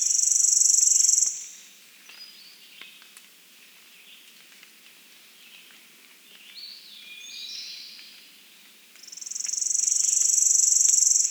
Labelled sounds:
Worm-eating Warbler (Helmitheros vermivorum)
- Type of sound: song